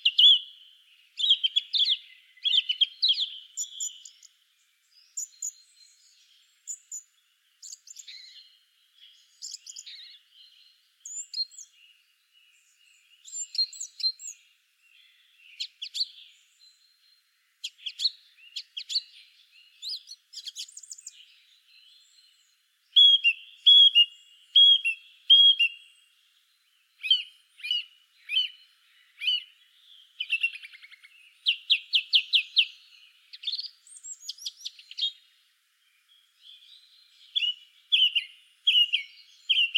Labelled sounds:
Song Thrush (Turdus philomelos)
- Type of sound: song